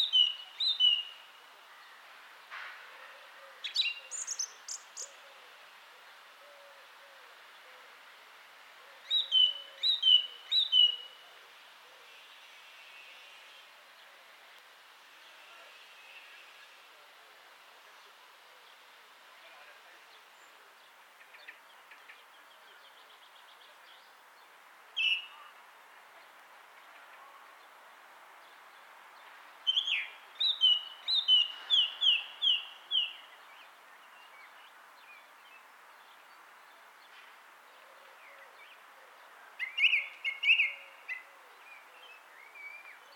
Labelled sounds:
Song Thrush (Turdus philomelos)
- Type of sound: song